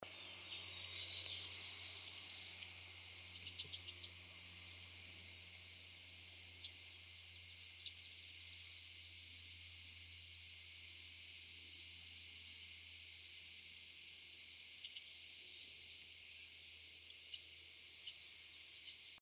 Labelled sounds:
Clay-colored Sparrow (Spizella pallida)
- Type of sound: song
- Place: Clarkston Rd, Oakland County, Michigan, United States
- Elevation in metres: 300
- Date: 2016-07-08 10:00
- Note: Habitat: Big grassy fields, both sides of the road, noisy because of traffic. Editing: High-pass filter, cutoff frequency 2kHz, some amplification Equipment: Olympus WS-822 digital recorder with Wildtronics Mono amplified parabolic microphone